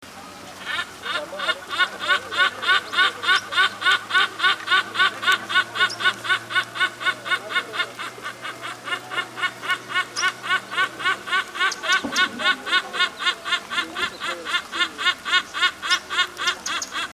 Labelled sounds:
Black-and-white-casqued Hornbill (Bycanistes subcylindricus)
- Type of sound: call
- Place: Lake Mburo National Park, Uganda
- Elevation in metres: 1300
- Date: 2013-07-04 10:30